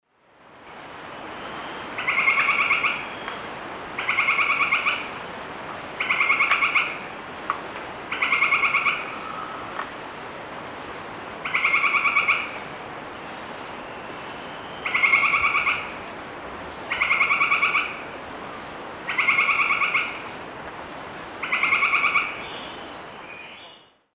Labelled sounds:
White-crowned Tapaculo (Scytalopus atratus)
- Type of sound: song
- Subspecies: atratus
- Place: Napo: Volcán Sumaco, Ecuador
- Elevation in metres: 1600